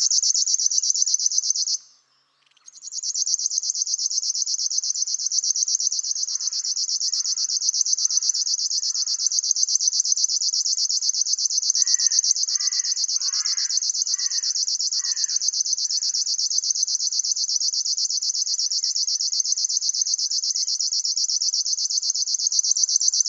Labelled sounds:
River Warbler (Locustella fluviatilis)
- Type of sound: song